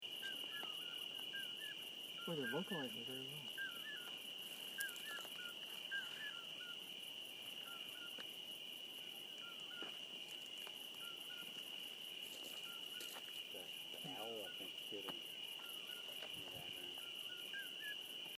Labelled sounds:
Common Poorwill (Phalaenoptilus nuttallii)
- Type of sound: call
- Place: Mount Diablo State Park, Contra Costa County, California, United States
- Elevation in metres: 280
- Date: 2016-08-19 20:30
- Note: Two birds calling at different pitches. Three to 4 individuals seen foraging within 1-5 feet of each other and flying overhead. Birds on Red Road (dirt), between creek riparian and chaparral. Recorded on an iPhone while leading a group of 14 people vocally responding to the event. Edited in Audacity to increase gain. Recorded one day after a full moon, but before moon was not visible during recording